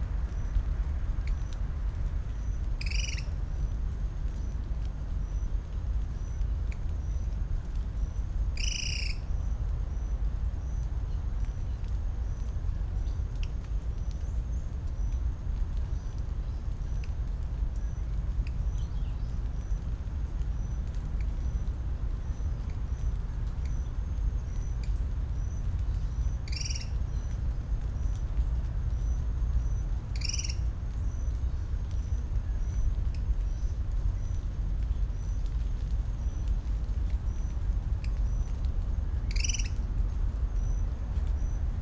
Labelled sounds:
Pale-eyed Pygmy Tyrant (Atalotriccus pilaris)
- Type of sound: song